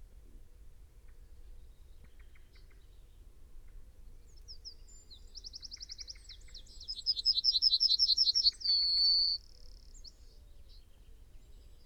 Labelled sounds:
Yellowhammer (Emberiza citrinella)
- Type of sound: song